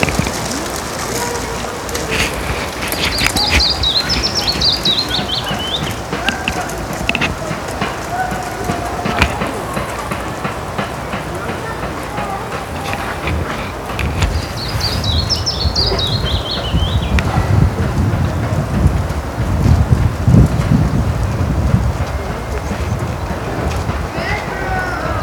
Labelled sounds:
Willow Warbler (Phylloscopus trochilus)
- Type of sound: song
- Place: Hamburg, Hamburg, Germany
- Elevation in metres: 0
- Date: 2019-04-30 18:30